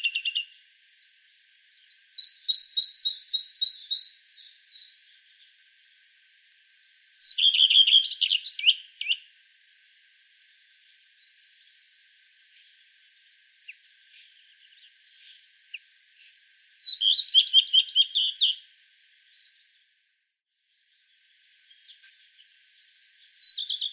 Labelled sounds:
Common Redstart (Phoenicurus phoenicurus)
- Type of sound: song